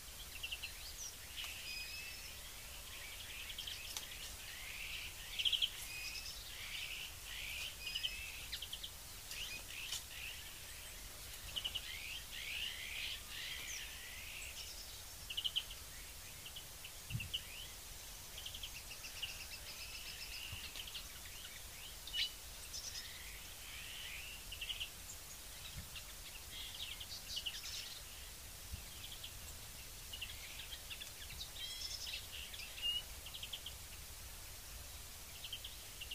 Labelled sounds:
Common Linnet (Linaria cannabina)